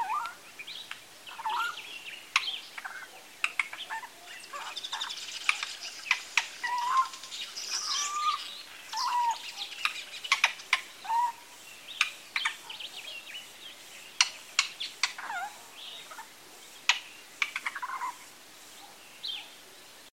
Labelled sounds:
Grey-headed Bushshrike (Malaconotus blanchoti)
- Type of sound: call